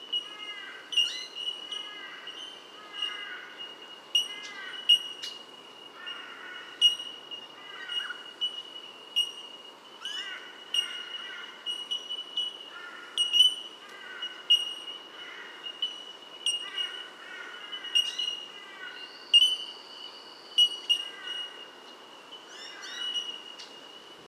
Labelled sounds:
Bell Miner (Manorina melanophrys)
- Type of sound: call